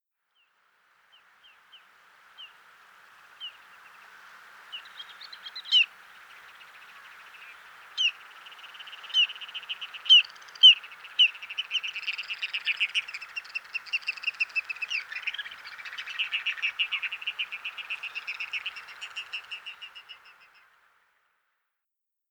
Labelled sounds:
Ruddy Turnstone (Arenaria interpres)
- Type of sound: call
- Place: Le Petit Vieil, Noirmoutier-en-l'Île, Vendée, Pays de la Loire, France
- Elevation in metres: 0
- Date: 2016-07-26 12:13